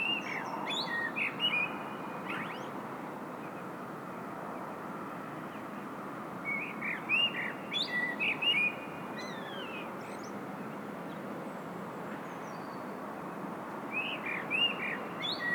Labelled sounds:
Common Blackbird (Turdus merula)